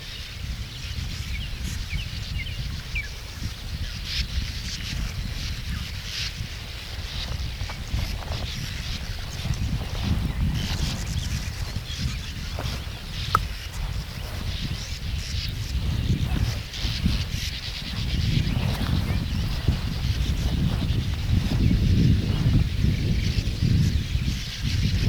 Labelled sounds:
Sand Martin (Riparia riparia)